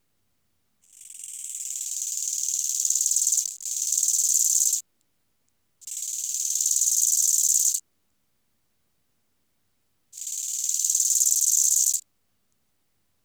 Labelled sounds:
Chorthippus biguttulus
- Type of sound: calling song
- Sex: male
- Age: adult
- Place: St. Philipsland, Netherlands
- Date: 1992-09-09
- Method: studio recording
- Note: op 0.27(3x), iets zachter